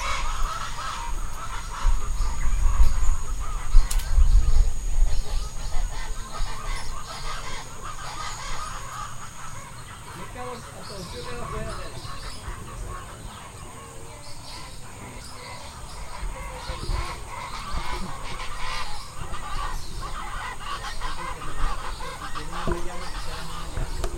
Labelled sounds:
Chestnut-winged Chachalaca (Ortalis garrula)
- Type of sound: song